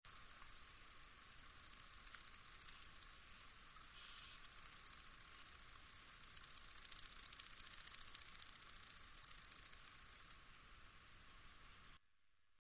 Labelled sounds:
Lanceolated Warbler (Locustella lanceolata)
- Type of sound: song
- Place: Ängesby, Persöfjärden, Norrbotten, Sweden
- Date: 2001-07-07